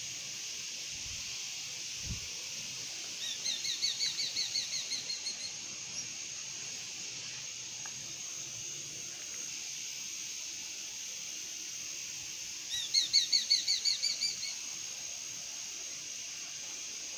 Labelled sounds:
Bat Falcon (Falco rufigularis)
- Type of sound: song